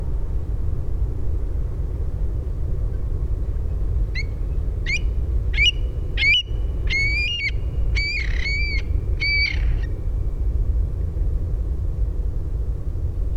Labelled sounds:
Eurasian Stone-curlew (Burhinus oedicnemus)
- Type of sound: nocturnal flight call
- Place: Devesa de L'Albufera, Valencia, Spain
- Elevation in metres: 0
- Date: 2022-02-14 05:30